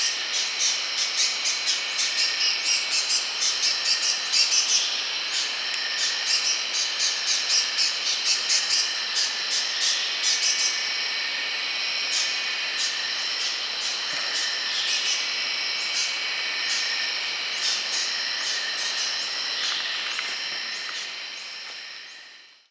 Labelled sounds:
White-bellied Erpornis (Erpornis zantholeuca)
- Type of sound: begging call